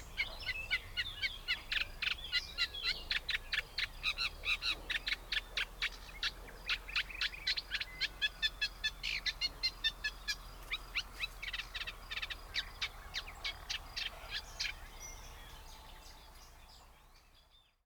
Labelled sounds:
Eurasian Reed Warbler (Acrocephalus scirpaceus)
- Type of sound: song